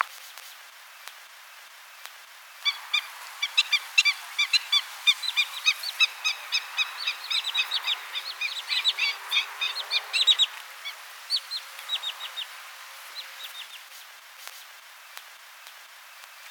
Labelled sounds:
Black-winged Stilt (Himantopus himantopus)
- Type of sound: call
- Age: adult
- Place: Aqaba Bird Observatory (near Aqaba), Liwa Qasabat al-Aqaba, Aqaba Governorate, Jordan
- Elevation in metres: 20
- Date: 2022-04-27 09:00
- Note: Two individuals calling from edge of pond before flying off